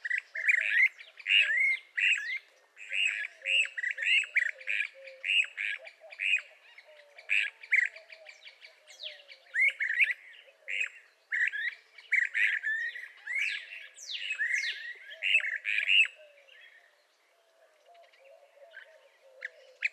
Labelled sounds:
Brown-crested Flycatcher (Myiarchus tyrannulus)
- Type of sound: call